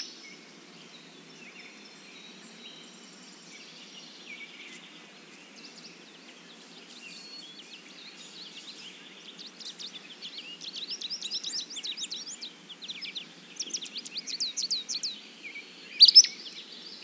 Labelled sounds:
Acadian Flycatcher (Empidonax virescens)
- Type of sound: song